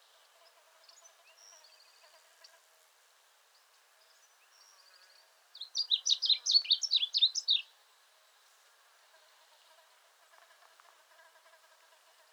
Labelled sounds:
Varied Bunting (Passerina versicolor)
- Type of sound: song